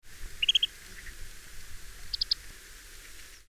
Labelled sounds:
Snow Bunting (Plectrophenax nivalis)
- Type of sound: flight call
- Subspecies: nivalis
- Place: Gmina Konstancin-Jeziorna (near Obory), piaseczyński, mazowieckie, Poland
- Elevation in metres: 80
- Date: 2017-01-17 14:00
- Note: Recording prepared for comparison with Lapland longspur